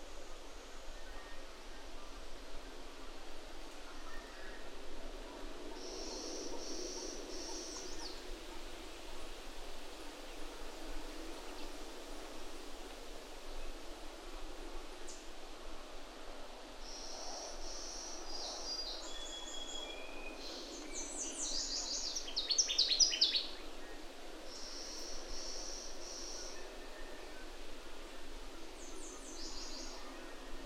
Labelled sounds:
Connecticut Warbler (Oporornis agilis)
- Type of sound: song